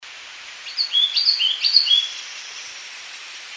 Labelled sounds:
Yellow-throated Woodland Warbler (Phylloscopus ruficapilla)
- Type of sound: song
- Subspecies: minullus
- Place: Taita Hills, Ngangao Forest, Kenya
- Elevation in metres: 1800
- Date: 2012-01-10